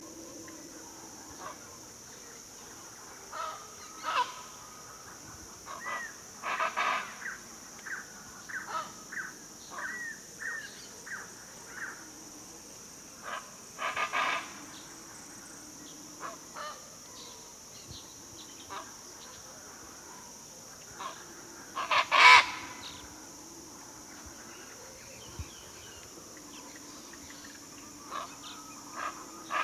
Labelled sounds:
Chaco Chachalaca (Ortalis canicollis)
- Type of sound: call
- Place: Pantanal, Porto Jofre area, Mato Grosso, Brazil
- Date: 2005-07-29 09:00
- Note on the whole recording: ID certainty 100%. (Archiv. tape 377 side A track 43 seq. A)